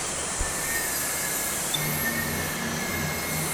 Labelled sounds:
Little Tinamou (Crypturellus soui)
- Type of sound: song
- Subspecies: caucae
- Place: Reserva Natural Cañon del Río Claro “ El Refugio”, Antioquia, Colombia
- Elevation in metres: 440
- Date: 2018-07-24 11:01